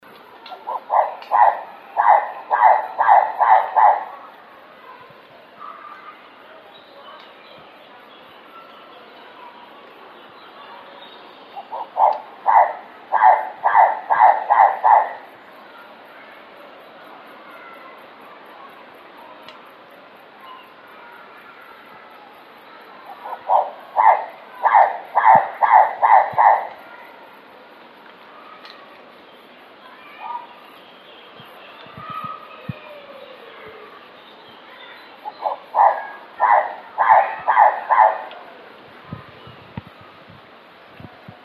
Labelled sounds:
Hartlaub's Turaco (Tauraco hartlaubi)
- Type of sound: song
- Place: Taita Hills, Ngangao Forest, Kenya
- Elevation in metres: 1800
- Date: 2012-01-10